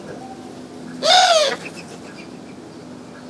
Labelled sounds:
Eurasian Collared Dove (Streptopelia decaocto)
- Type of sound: call, flight call
- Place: Knott End-on-Sea, Fylde, Lancashire, England, United Kingdom
- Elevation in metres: 0
- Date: 2019-07-04 09:52